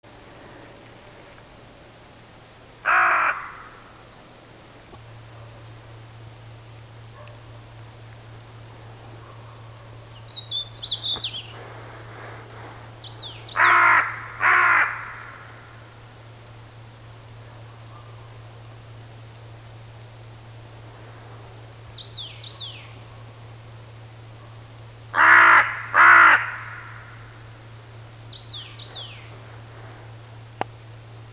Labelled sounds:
Carrion Crow (Corvus corone)
- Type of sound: call
- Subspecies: orientalis
- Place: Khonuu, Momskiy Natsional'nyy Ulus, Respublika Sakha (Yakutiya), Russian Federation
- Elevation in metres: 200
- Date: 2021-06-08 09:00